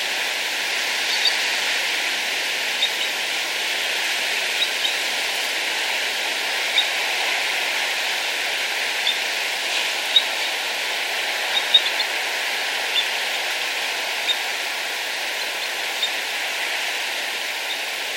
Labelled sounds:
Beach Stone-curlew (Esacus magnirostris)
- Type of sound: call